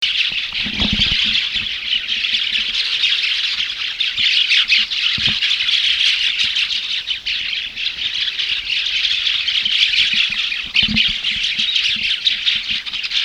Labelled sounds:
South African Cliff Swallow (Petrochelidon spilodera)
- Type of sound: call
- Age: adult
- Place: Wildehondspruit, Dewetsdorp area, Free State, South Africa
- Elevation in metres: 1400
- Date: 2022-02-26 08:00
- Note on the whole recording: breeding colony